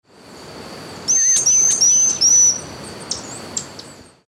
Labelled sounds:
Buff-banded Tyrannulet (Mecocerculus hellmayri)
- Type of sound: call
- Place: Jujuy: 4 km WNW monolith in PN Calilegua, Argentina
- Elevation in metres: 1500
- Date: 2000-02-07 08:30
- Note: Tape ref. B 650